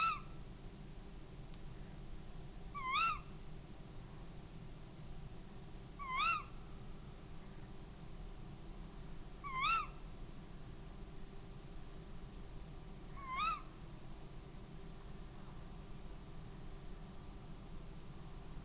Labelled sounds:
Tawny Owl (Strix aluco)